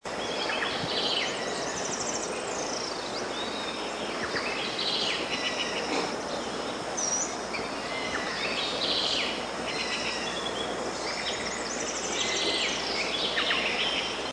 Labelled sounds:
Tropical Parula (Setophaga pitiayumi)
- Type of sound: song
- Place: Parque Dois Irmãos, Recife, Pernambuco, Brazil
- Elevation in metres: 60
- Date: 2006-10-28 07:43